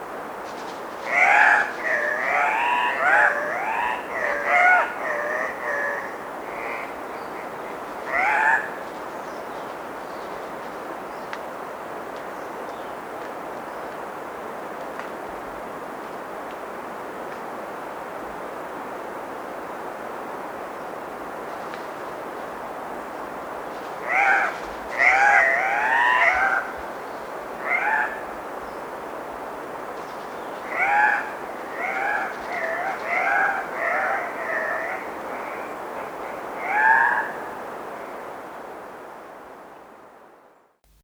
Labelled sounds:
Andean Cock-of-the-rock (Rupicola peruvianus)
- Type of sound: lekking